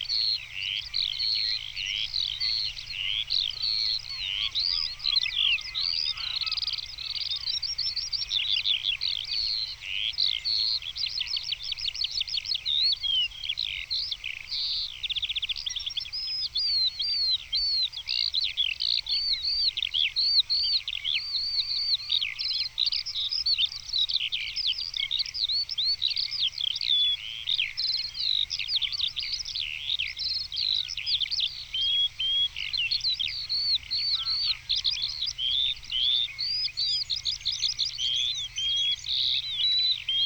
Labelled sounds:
Eurasian Skylark (Alauda arvensis)
- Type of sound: song